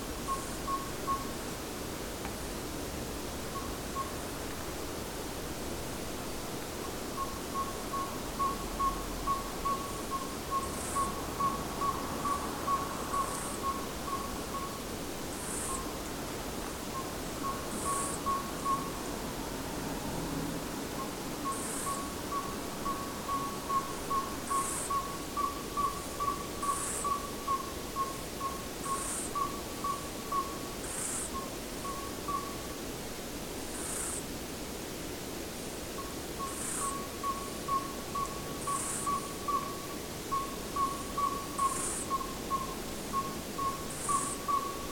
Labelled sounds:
Northern Saw-whet Owl (Aegolius acadicus)